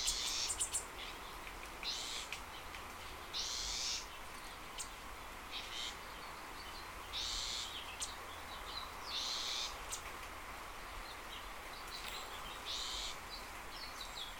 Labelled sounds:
American Yellow Warbler (Setophaga aestiva)
- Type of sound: call